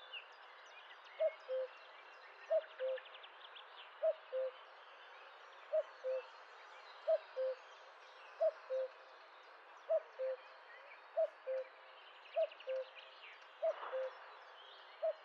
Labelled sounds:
Common Cuckoo (Cuculus canorus)
- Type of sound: song